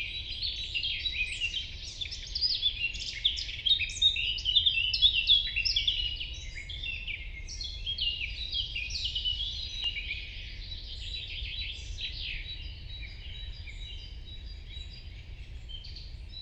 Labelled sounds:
Eurasian Blackcap (Sylvia atricapilla)
- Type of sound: song